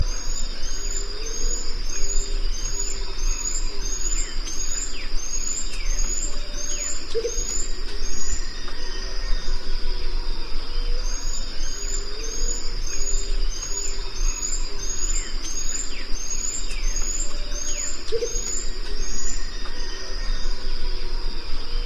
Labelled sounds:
Moustached Puffbird (Malacoptila mystacalis)
- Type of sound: song
- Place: Hotel Tinamú Birding Nature Reserve, Colombia
- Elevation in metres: 1000
- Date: 2016-08-19 07:30